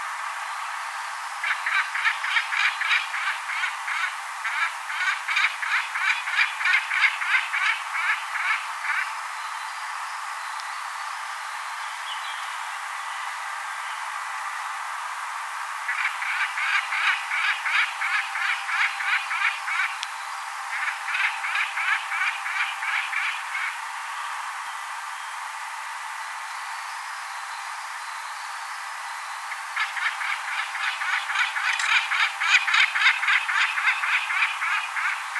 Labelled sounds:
Peregrine Falcon (Falco peregrinus)
- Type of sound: alarm call
- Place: Pyrénées National Park (near Arudy), Pyrénées-Atlantiques, Aquitaine, France
- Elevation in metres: 600
- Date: 2015-05-20 17:00
- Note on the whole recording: alarm calls of adult near the nest